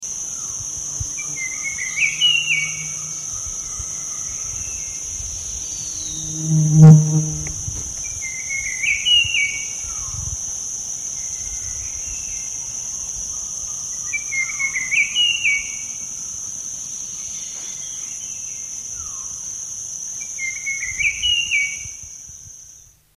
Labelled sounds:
Dapple-throat (Arcanator orostruthus)
- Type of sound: song
- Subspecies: sanjei
- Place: Ndundulu, Udzungwa Mts, Iringa Region, Tanzania
- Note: Genus is Arcanator (not Modulatrix)